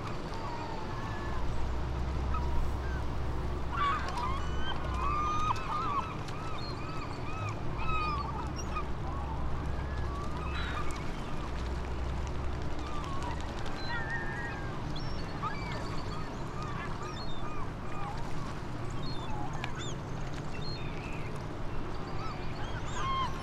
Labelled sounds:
Short-billed Gull (Larus brachyrhynchus)
- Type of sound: call